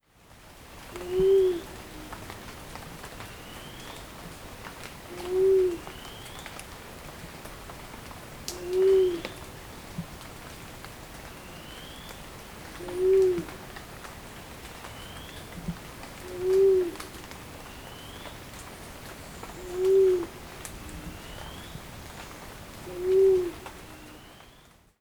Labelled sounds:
White-throated Quail-Dove (Zentrygon frenata)
- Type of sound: song
- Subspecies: bourcieri
- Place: Bellavista, Tandayapa, Ecuador
- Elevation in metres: 2300
- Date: 2013-11-13 16:00